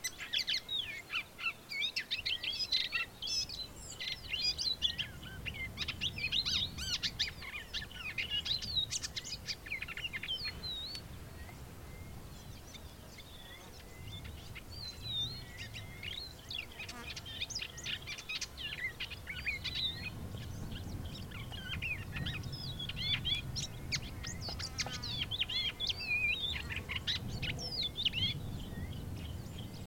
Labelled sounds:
Icterine Warbler (Hippolais icterina)
- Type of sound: song